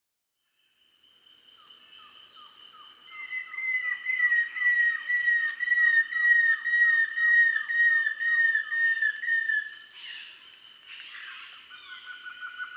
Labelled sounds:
Black-throated Antshrike (Frederickena viridis)
- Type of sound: song
- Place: Colakreek, Para, Suriname
- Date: 2014-03-22 07:30